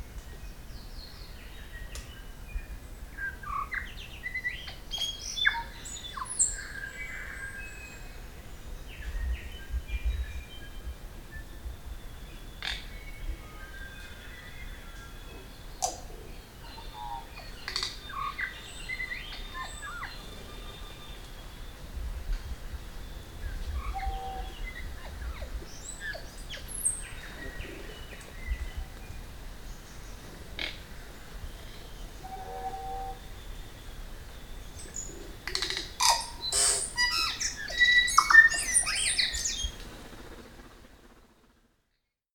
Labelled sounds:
Tui (Prosthemadera novaeseelandiae)
- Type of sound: song